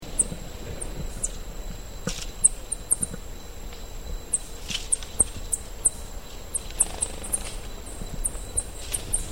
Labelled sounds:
Yellow-bellied Tanager (Ixothraupis xanthogastra)
- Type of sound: call
- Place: Serranía Pilón, Pilón Lajas Biosphere Reserve, Beni, Bolivia
- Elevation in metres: 350
- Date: 1997-06-06 17:05
- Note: Three birds. While foraging. At 735 m